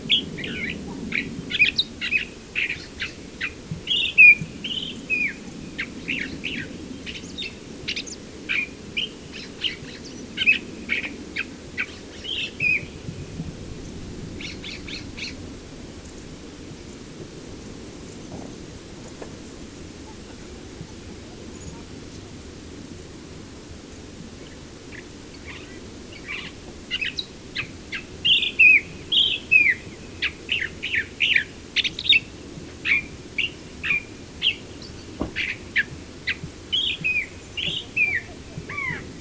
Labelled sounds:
California Thrasher (Toxostoma redivivum)
- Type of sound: song
- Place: Glendora Mountain Road mile 6.5, San Gabriel Mountains, Los Angeles County, California, United States
- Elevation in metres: 950
- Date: 2018-03-11 12:16
- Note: Recorded on a ridge with chaparral in a low overcast. Equipment: Sony PCM-M10 recorder, Sennheiser ME62 microphone, and a Telinga 22 inch parabola. Edits: trimmed and normalized to -3 dB